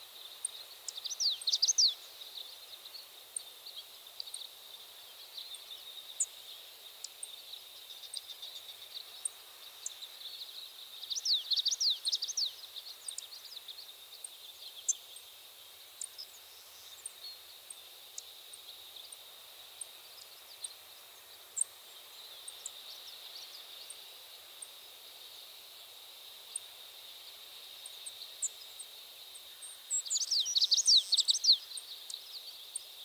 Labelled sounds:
Savannah Sparrow (Passerculus sandwichensis)